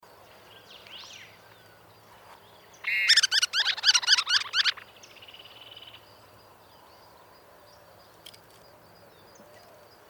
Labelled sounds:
Suiriri Flycatcher (Suiriri suiriri)
- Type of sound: call, song
- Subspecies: suiriri
- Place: Barra do Quaraí, Brazil
- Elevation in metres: 70
- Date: 2004-08-27 09:18